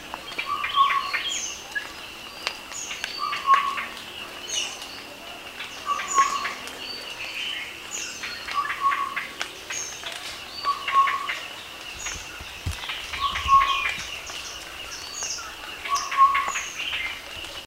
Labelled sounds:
Tropical Boubou (Laniarius major)